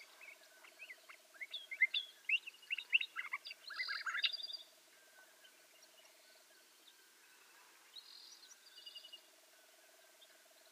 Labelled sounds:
Curve-billed Thrasher (Toxostoma curvirostre)